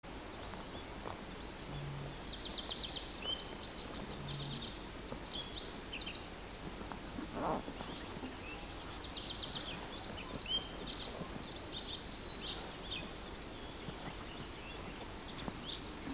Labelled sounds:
Olive-backed Pipit (Anthus hodgsoni)
- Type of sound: song
- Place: Khonuu, Momskiy Natsional'nyy Ulus, Respublika Sakha (Yakutiya), Russian Federation
- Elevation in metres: 200
- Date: 2021-06-05 01:30